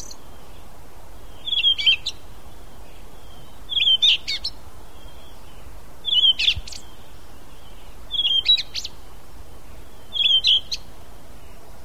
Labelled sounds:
Glossy-black Thrush (Turdus serranus)
- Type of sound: song